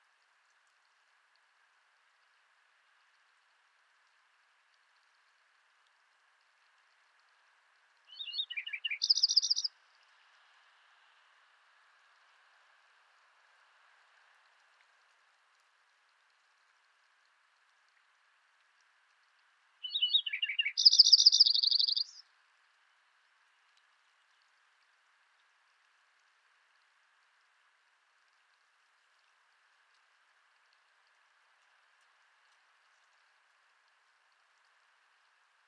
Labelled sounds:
Lincoln's Sparrow (Melospiza lincolnii)
- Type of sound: song